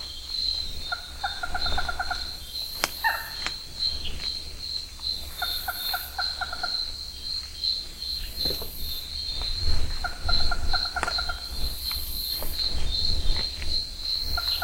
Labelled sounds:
Flores Scops Owl (Otus alfredi)
- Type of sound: song